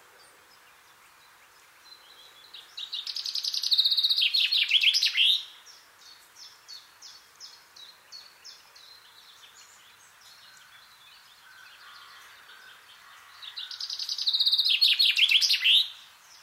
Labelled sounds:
Common Chaffinch (Fringilla coelebs)
- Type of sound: Song